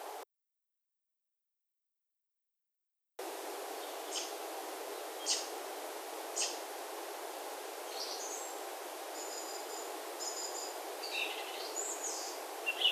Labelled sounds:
Song Thrush (Turdus philomelos)